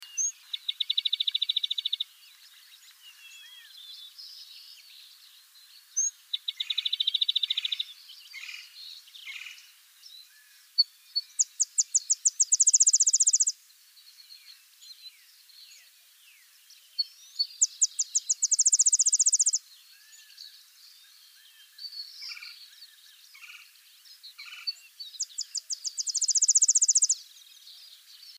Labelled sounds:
Rufous-winged Sparrow (Peucaea carpalis)
- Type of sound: song
- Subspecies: carpalis
- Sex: male
- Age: adult
- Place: Silver Creek, Perilla Mountains, Cochise County, Arizona, United States
- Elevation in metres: 1300
- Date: 2020-04-01 08:56
- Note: first two songs natural, then interval shortened at 0:10, same bird now in response to playback and seen; individual no 2 of three recorded this morning